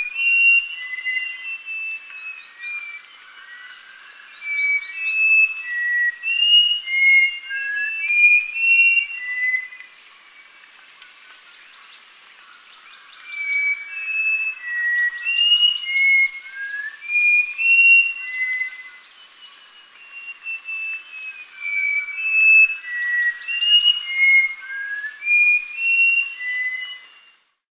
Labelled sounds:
Sooty-capped Babbler (Malacopteron affine)
- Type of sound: song